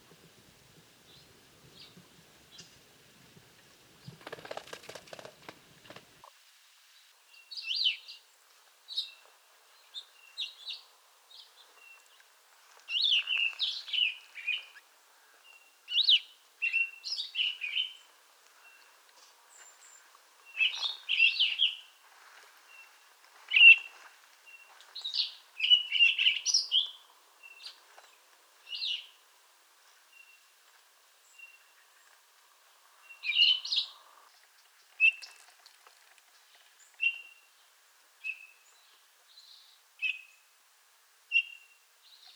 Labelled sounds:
Townsend's Solitaire (Myadestes townsendi)
- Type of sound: call, song, subsong
- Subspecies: townsendi
- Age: adult
- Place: Silver Creek, Cave Creek Canyon, Cochise County, Arizona, United States
- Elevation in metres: 1500
- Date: 2020-10-19 08:03
- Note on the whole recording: audible wingbeats from several silent birds foraging in junipers; interval shortened at 1:14, then song phrases (subsong? disjunct song?); interval shortened at 1:41, followed by chanting calls; interval shortened at 2:56 for a few more phrases/songs; interval shortened for long, good series of chanting calls; several birds present, and vocalizations probably from more than one; wintering or migrating birds here; mostly feeding in junipers